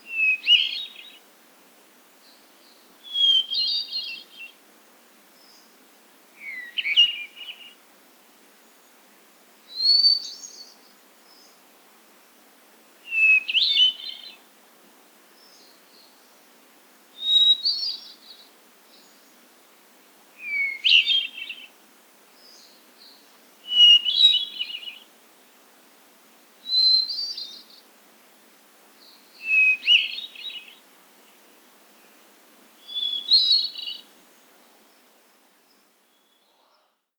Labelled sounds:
Hermit Thrush (Catharus guttatus)
- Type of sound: song